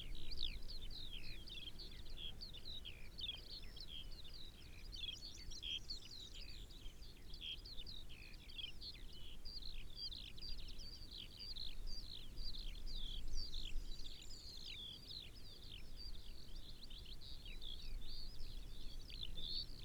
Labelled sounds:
Eurasian Skylark (Alauda arvensis)
- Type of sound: song